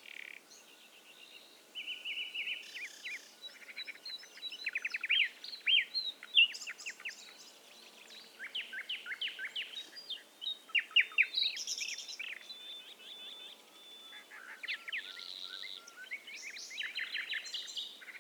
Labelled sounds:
Common Nightingale (Luscinia megarhynchos)
- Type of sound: song